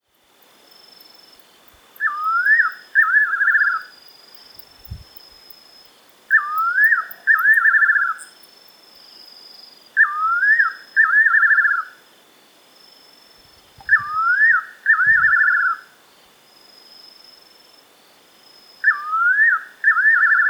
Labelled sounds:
Fiery-necked Nightjar (Caprimulgus pectoralis)
- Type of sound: call
- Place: Berg-en-dal Rest Camp, Kruger National Park, South Africa
- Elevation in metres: 380
- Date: 2018-10-25 20:16
- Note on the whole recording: Bird calling from dead tree alongside dry river bed 30mts from recorder. African Scops Owl and Microchiroptera Bat in background. Amplification Peak -3.0dB, Noise Reduction 12dB, High Pass Filter 300hz 12dB